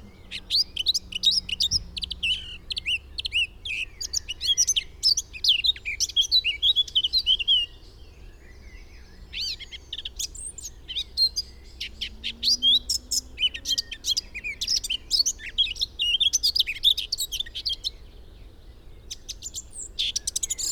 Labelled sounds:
Eurasian Blackcap (Sylvia atricapilla)
- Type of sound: song